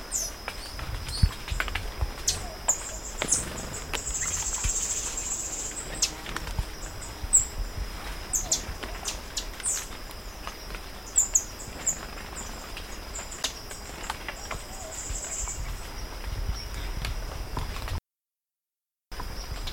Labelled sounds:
Sira Tanager (Stilpnia phillipsi)
- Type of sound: call